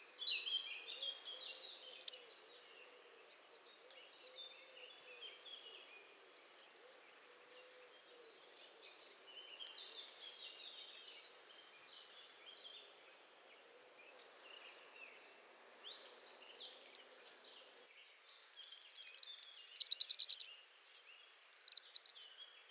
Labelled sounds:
Common Grasshopper Warbler (Locustella naevia)
- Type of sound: "tek" call, alarm call, call, complex subsong, interaction calls, song, subsong
- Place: Gif-sur-Yvette, Essonne, Île-de-France, France
- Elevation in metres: 70
- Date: 2020-07-26 06:00